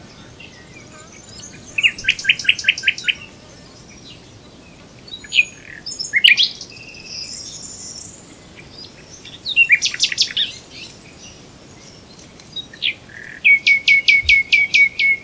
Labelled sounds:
Common Nightingale (Luscinia megarhynchos)
- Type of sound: song
- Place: Tierra de Trujillo (near Madroñera), Cáceres, Extremadura, Spain
- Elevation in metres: 700
- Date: 2017-05-26 19:00